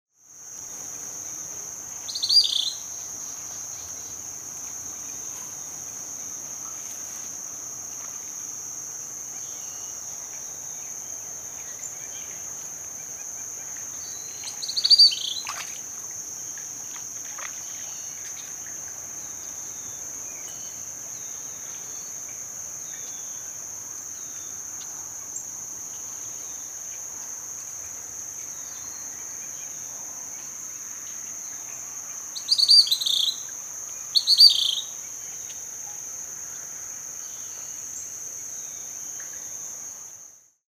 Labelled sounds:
Grey Kingbird (Tyrannus dominicensis)
- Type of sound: call
- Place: Playalinda Beach, Canaveral NS, Brevard County, Florida, United States
- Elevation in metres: 0
- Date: 2016-06-29 08:19
- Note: perched in open